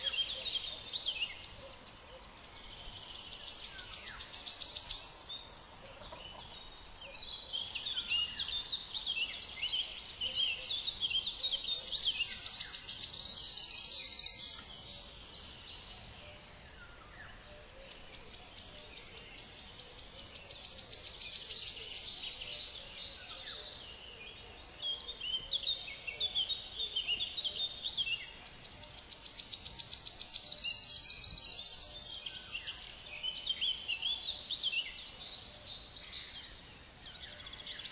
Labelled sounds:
Wood Warbler (Phylloscopus sibilatrix)
- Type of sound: song